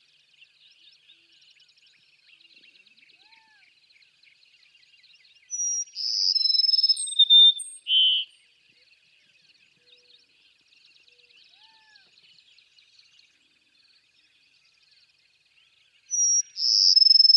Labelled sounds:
Cassin's Sparrow (Peucaea cassinii)
- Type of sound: dawn song